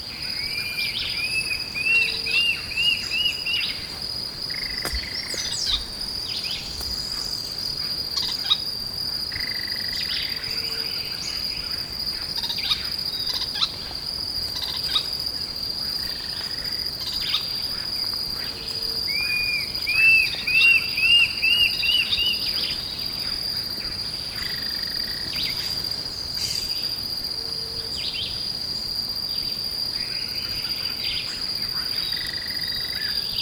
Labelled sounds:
Tufted Antshrike (Mackenziaena severa)
- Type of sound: song
- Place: PP Urugua-i, Misiones, Argentina
- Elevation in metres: 320
- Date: 2018-12-01 08:00